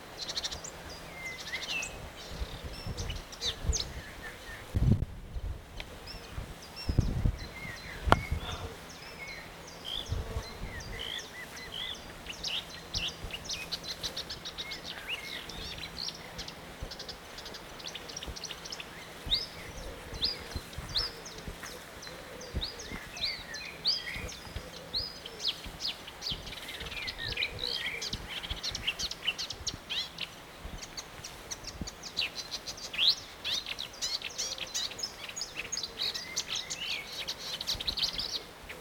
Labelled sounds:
Marsh Warbler (Acrocephalus palustris)
- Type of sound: song